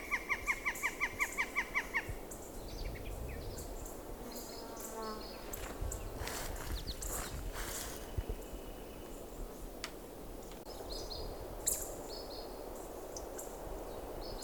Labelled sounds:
Northern Flicker (Colaptes auratus)
- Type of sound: song